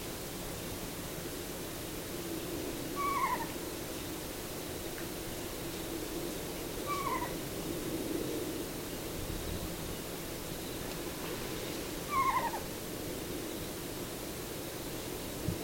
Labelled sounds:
Western Screech Owl (Megascops kennicottii)